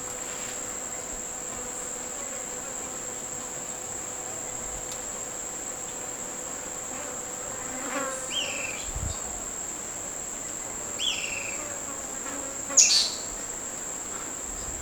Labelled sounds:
Round-tailed Manakin (Ceratopipra chloromeros)
- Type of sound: song